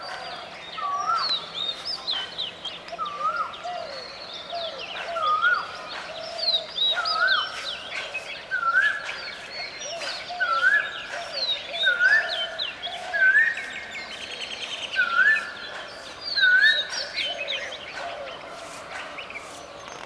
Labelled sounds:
Asian Koel (Eudynamys scolopaceus)
- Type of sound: call
- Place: Loktak Power Channel, India
- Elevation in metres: 800
- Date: 2024-03-18 06:00